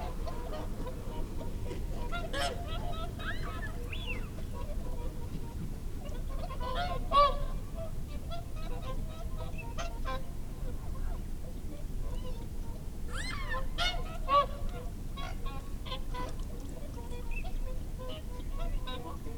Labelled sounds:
Whooper Swan (Cygnus cygnus)